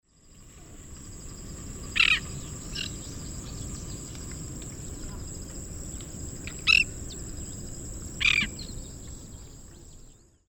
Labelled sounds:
Royal Tern (Thalasseus maximus)
- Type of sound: flight call
- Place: Manabí: Pedernales, Ecuador
- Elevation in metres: 30